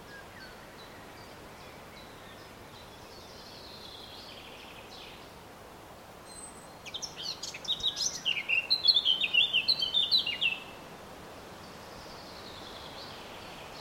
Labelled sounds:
Eurasian Blackcap (Sylvia atricapilla)